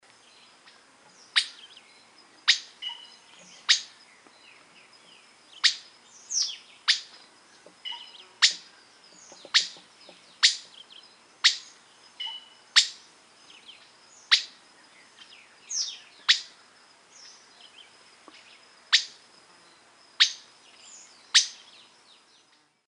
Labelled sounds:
Streaked Flycatcher (Myiodynastes maculatus)
- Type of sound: call
- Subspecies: solitarius
- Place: Cavernas do Peruaçu National Park, Brazil
- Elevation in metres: 750
- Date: 1999-12-21 07:40
- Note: At transition from caatinga to semi-deciduous forest. This is Call B in our DVD-ROM 'Birds of Brazil'